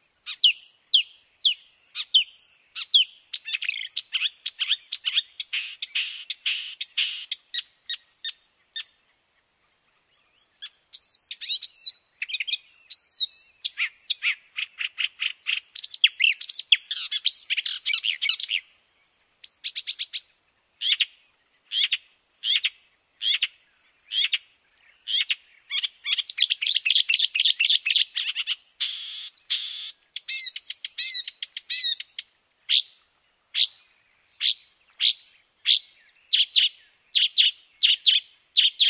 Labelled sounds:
Marsh Warbler (Acrocephalus palustris)